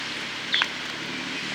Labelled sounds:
Common Reed Bunting (Emberiza schoeniclus)
- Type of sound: call, flight call
- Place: Rogliano, Haute-Corse, Corse, France
- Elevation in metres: 0
- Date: 2019-04-13 07:00